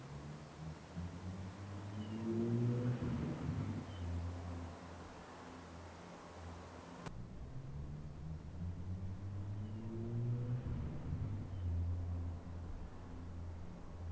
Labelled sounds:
Eurasian Bullfinch (Pyrrhula pyrrhula)
- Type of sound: call, flight call, nocturnal flight call
- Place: Stiens, Leeuwarden, Friesland, Netherlands
- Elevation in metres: 0
- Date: 2021-11-20 19:32
- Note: Zoom H5 nocmig recording. Recording played twice, first halve is edited (noise reduction, amplification), the second halve is the original recording